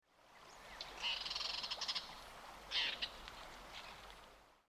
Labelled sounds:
Isabelline Shrike (Lanius isabellinus)
- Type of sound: alarm call, call
- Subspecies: isabellinus
- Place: Mankhan, Khovd, Mongolia
- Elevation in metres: 1300
- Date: 2022-09-03 09:00